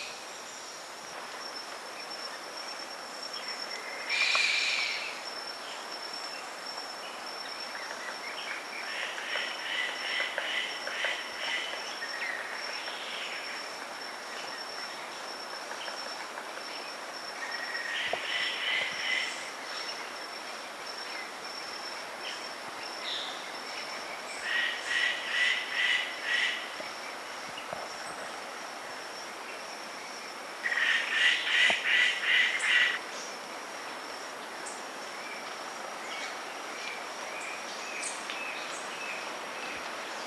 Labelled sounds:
Yellow-throated Woodpecker (Piculus flavigula)